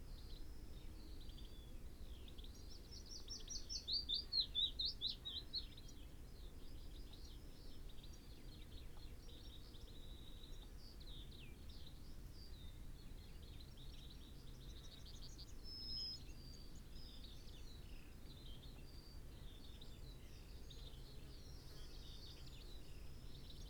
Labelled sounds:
Willow Warbler (Phylloscopus trochilus)
- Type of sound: song
- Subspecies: trochilus
- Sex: male
- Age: adult
- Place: Ryedale District, (near West Lutton)North Yorkshire, England, United Kingdom
- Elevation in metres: 100
- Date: 2021-07-17 07:34